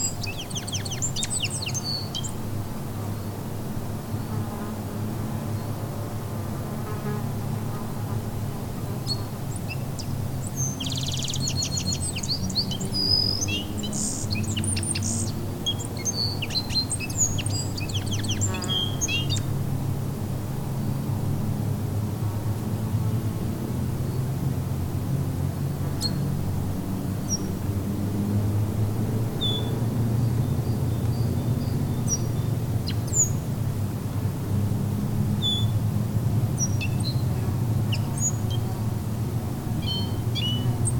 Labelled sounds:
Corsican Finch (Carduelis corsicana)